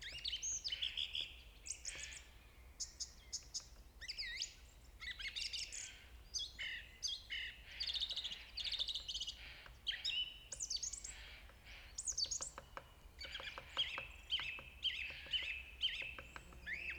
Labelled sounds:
Song Thrush (Turdus philomelos)
- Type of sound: song